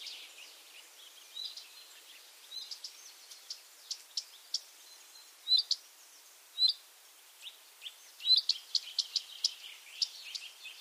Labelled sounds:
Common Redstart (Phoenicurus phoenicurus)